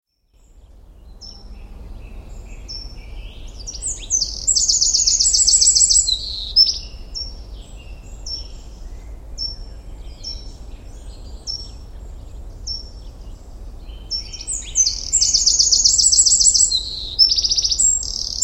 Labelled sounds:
Eurasian Wren (Troglodytes troglodytes)
- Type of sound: song, subsong
- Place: Sisalde, Ames, A Coruña, Galicia, Spain
- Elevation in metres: 30
- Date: 2020-06-17 10:00